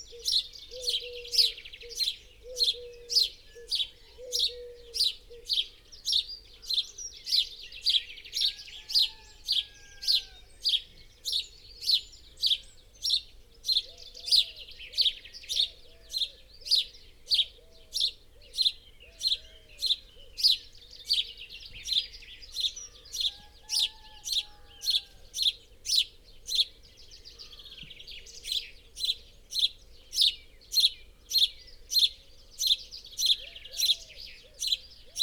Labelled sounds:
House Sparrow (Passer domesticus)
- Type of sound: call